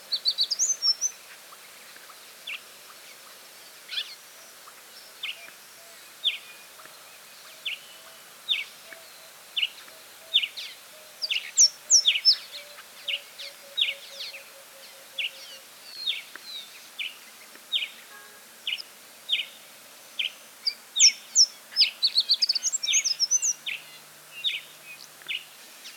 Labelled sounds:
Purple-banded Sunbird (Cinnyris bifasciatus)
- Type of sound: song